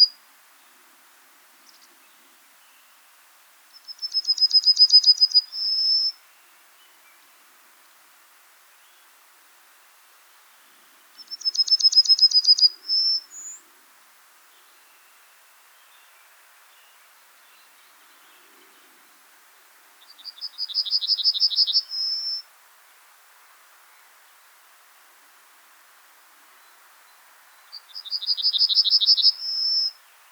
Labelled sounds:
Yellowhammer (Emberiza citrinella)
- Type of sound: song